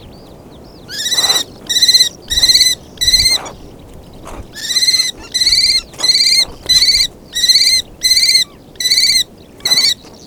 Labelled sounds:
Common Kestrel (Falco tinnunculus)